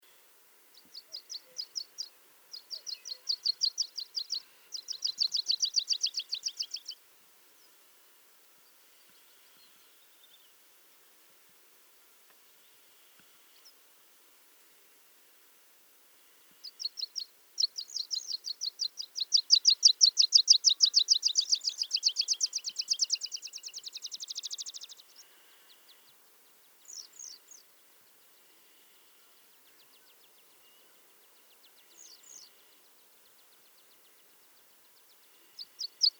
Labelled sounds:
Meadow Pipit (Anthus pratensis)
- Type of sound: song
- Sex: male
- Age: adult
- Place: Folldal kommune, Innlandet, Norway
- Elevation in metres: 1000
- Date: 2021-06-09 12:20